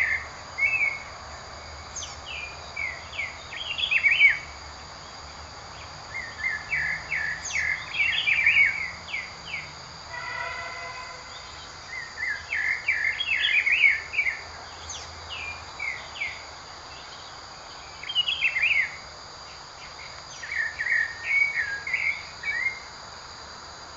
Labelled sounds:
Pale-breasted Thrush (Turdus leucomelas)
- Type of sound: song